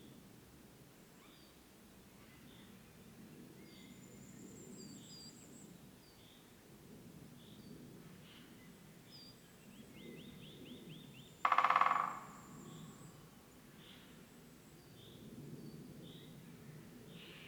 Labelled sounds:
Great Spotted Woodpecker (Dendrocopos major)
- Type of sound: drumming